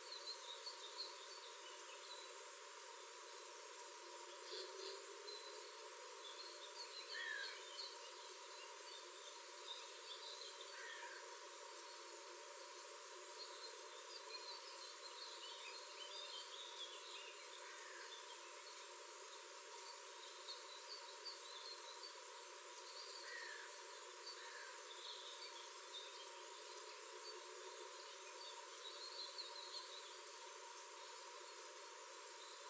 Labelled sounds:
Eurasian Blackcap (Sylvia atricapilla)
- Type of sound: song